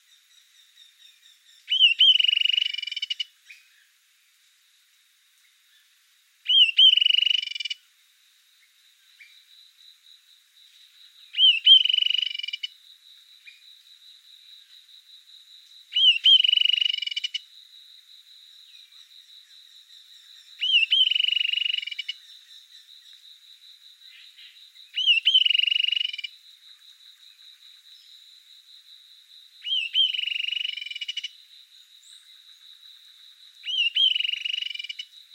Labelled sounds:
Ashy-headed Greenlet (Hylophilus pectoralis)
- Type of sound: song
- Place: Quebrada Upaquihua, San Martin dept., Peru
- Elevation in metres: 260
- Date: 2015-07-27 08:30